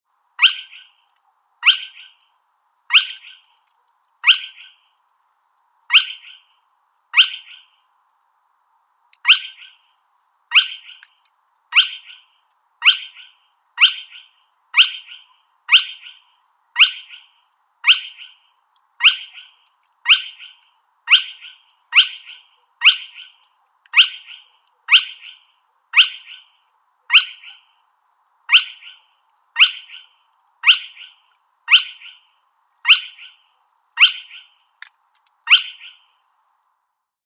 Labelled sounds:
Spotted Crake (Porzana porzana)
- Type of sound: song
- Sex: male
- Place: Gmina Grodzisk Mazowiecki (near Grodzisk Mazowiecki), powiat grodziski, Mazowieckie, Poland
- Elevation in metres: 110
- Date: 2022-05-03 11:00